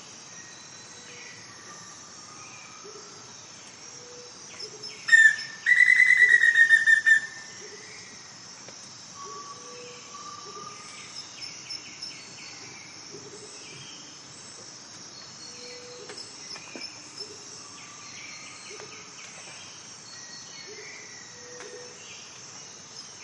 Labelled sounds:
Black-faced Antthrush (Formicarius analis)
- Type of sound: song